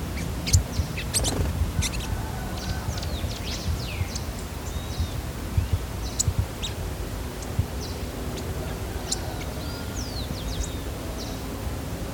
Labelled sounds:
Grey-crested Finch (Lophospingus griseocristatus)
- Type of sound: call